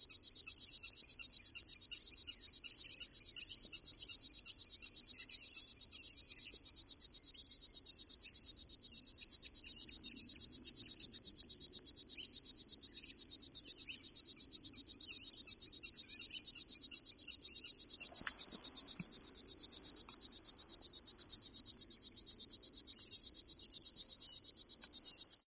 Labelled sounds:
River Warbler (Locustella fluviatilis)
- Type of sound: song